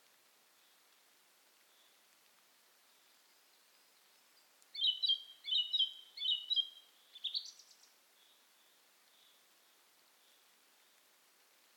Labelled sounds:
Song Thrush (Turdus philomelos)
- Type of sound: song